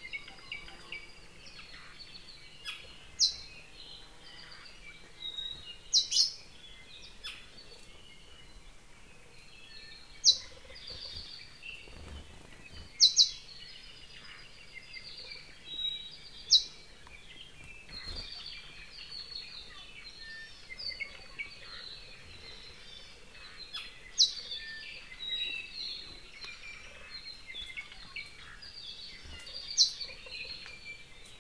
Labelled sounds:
Hawaii Creeper (Loxops mana)
- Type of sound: call